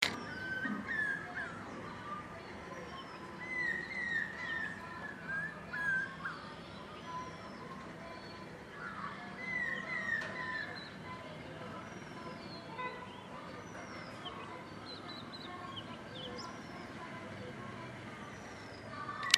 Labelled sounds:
Stork-billed Kingfisher (Pelargopsis capensis)
- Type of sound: call, song
- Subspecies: capensis
- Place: PVR Symphony Apartment (near Palakkad), Palakkad, Kerala, India
- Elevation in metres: 80
- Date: 2018-03-17 06:00